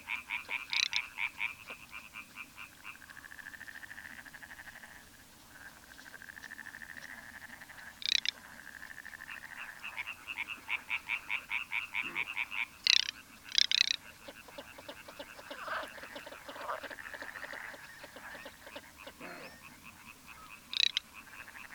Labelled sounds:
Garganey (Spatula querquedula)
- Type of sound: song